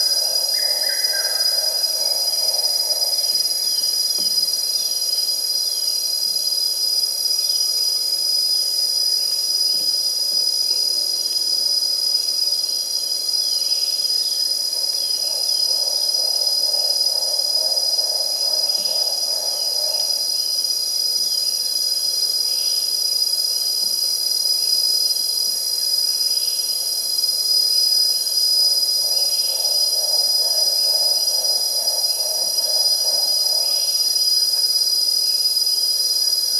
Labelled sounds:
Knysna Turaco (Tauraco corythaix)
- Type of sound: call